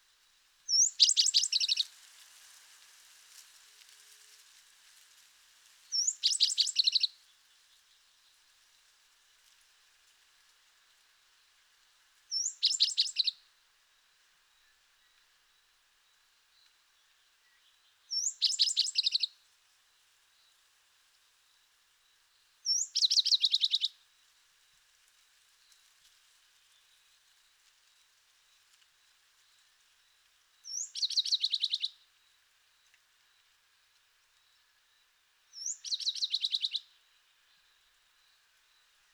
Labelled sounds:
Oaxaca Sparrow (Aimophila notosticta)
- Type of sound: song